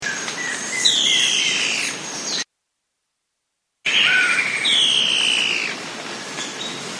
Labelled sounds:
Black-spotted Bare-eye (Phlegopsis nigromaculata)
- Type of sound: call
- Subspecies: bowmani
- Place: Bolivia Andrew's Camp, Noel Kempff Mercado NP, Santa Cruz, Bolivia
- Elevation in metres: 200
- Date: 1993-04-09 8:00